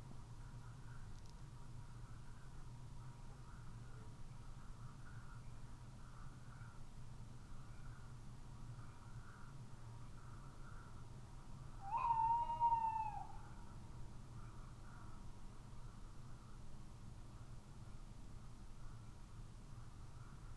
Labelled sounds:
Tawny Owl (Strix aluco)
- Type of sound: call